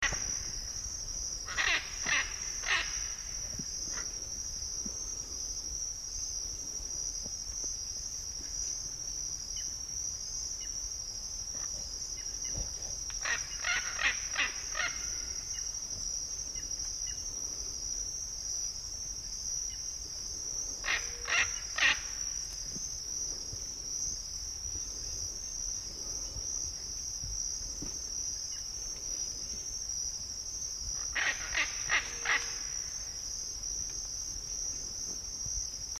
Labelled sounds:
Hyacinth Macaw (Anodorhynchus hyacinthinus)
- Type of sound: Call
- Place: Goiatins, Cartucho, Tocantins, Brazil
- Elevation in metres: 190
- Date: 2008-06-15 17:45